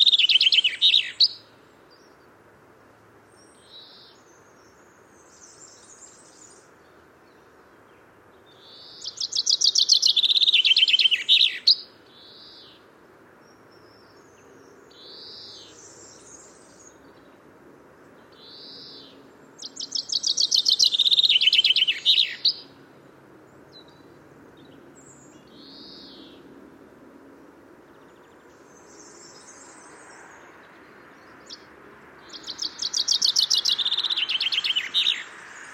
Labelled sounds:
Common Chaffinch (Fringilla coelebs)
- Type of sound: song